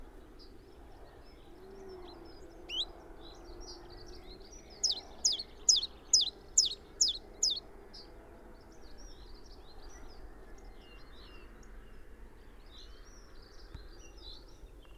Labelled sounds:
Common Chiffchaff (Phylloscopus collybita)
- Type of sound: song
- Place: Ryedale District (near West Lutton), North Yorkshire, England, United Kingdom
- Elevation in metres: 100
- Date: 2017-04-01 07:19